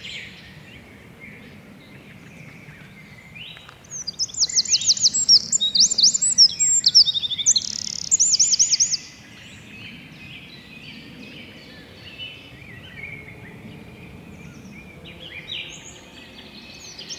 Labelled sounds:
Eurasian Wren (Troglodytes troglodytes)
- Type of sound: song